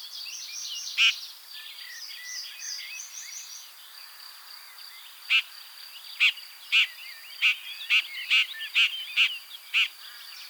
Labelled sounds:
Red-backed Shrike (Lanius collurio)